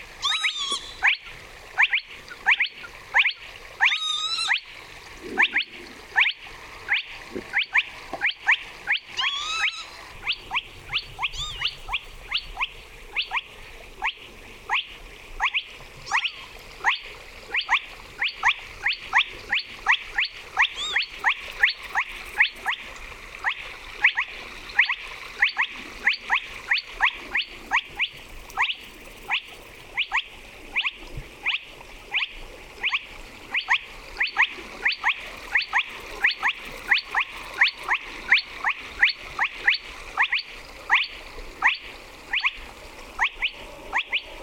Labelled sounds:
Spotted Crake (Porzana porzana)
- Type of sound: song